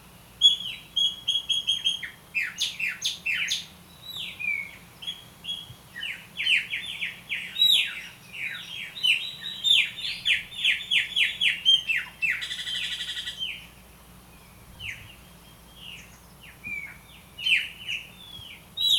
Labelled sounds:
Chopi Blackbird (Gnorimopsar chopi)